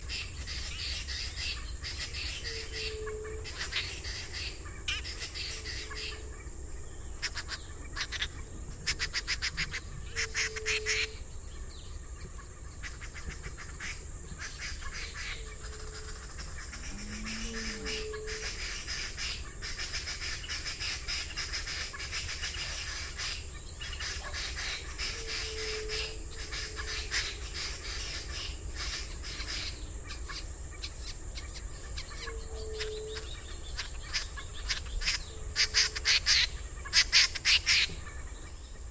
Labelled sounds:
Band-backed Wren (Campylorhynchus zonatus)
- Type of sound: song
- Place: Cosoleacaque, Veracruz, Mexico
- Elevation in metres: 10
- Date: 2016-08-18 09:00